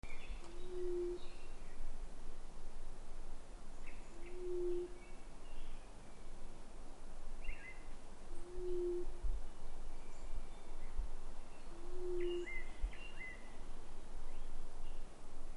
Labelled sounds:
White-faced Quail-Dove (Zentrygon albifacies)
- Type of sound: song
- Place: above Valle Nacional km 103, Mexico
- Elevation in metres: 2300
- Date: 2007-05-31 12:36
- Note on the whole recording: tried for 2.5 hours to see the bird!